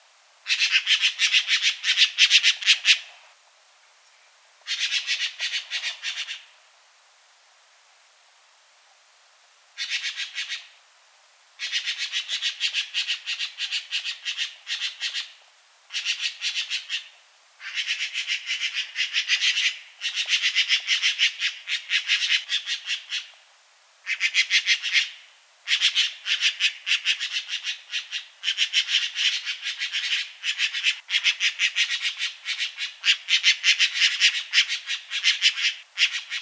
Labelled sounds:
Yellow-billed Blue Magpie (Urocissa flavirostris)
- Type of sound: alarm call, call
- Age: adult
- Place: Dirang, India
- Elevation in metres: 3200
- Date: 2024-02-18 07:00